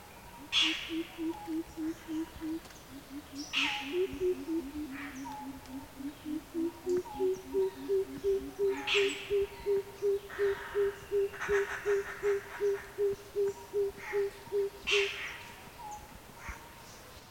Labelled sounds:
Greater Coucal (Centropus sinensis)
- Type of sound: duet, song
- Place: Sabsadao Station, Thablan National Park, Thailand
- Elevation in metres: 280
- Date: 2014-03-11 08:45
- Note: Two birds in lower storey, around large, isolated trees in open forest east of ranger station